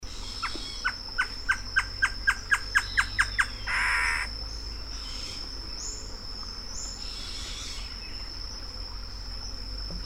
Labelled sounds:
Great Antshrike (Taraba major)
- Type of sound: song
- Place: Pirapora, MG. Córrego dos Ovos, Brazil
- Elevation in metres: 500
- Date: 2002-02-11 09:17
- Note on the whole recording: gallery woodland in caatinga